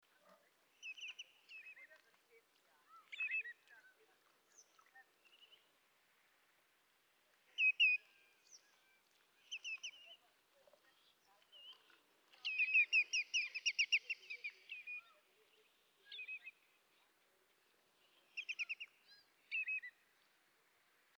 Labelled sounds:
Common Greenshank (Tringa nebularia)
- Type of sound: call
- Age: adult
- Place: 碧海金沙, Fengxian, Shanghai, Shanghai, China
- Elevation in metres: 0
- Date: 2023-08-26 07:20